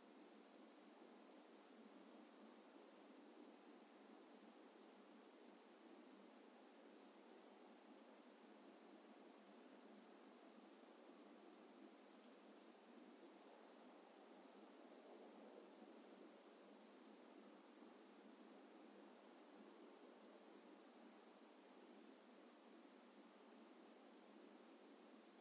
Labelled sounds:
Common Blackbird (Turdus merula)
- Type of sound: call